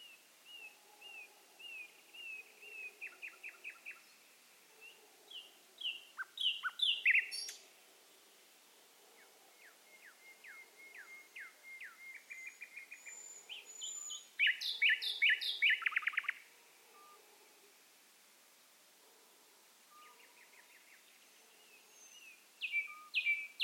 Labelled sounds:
Common Nightingale (Luscinia megarhynchos)
- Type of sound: song